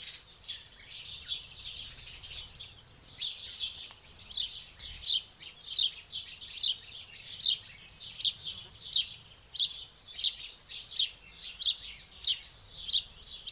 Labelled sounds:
House Sparrow (Passer domesticus)